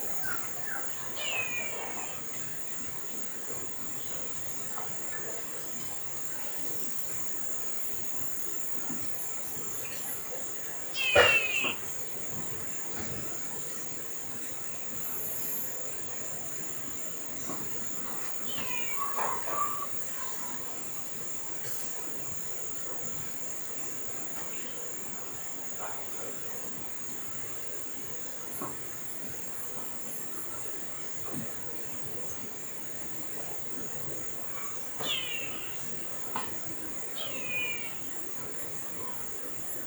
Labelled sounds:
Brahminy Kite (Haliastur indus)
- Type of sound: call, flight call
- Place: Lumi, Aitape-Lumi District, Sandaun Province, Papua New Guinea
- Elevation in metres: 500
- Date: 2023-07-07 10:15